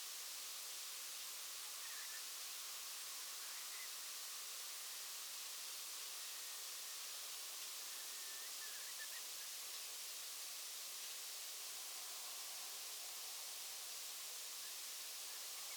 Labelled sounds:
Eurasian Whimbrel (Numenius phaeopus)
- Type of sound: nocturnal flight call
- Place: Premià de Mar, Spain
- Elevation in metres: 0
- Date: 2021-04-16 04:30